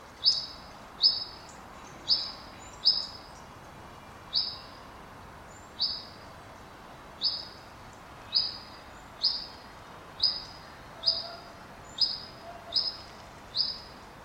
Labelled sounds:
Common Chiffchaff (Phylloscopus collybita)
- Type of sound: call
- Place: Colina do Sagrado Coração de Jesus, São Vicente, Braga, Portugal
- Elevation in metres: 240
- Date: 2024-01-03 10:19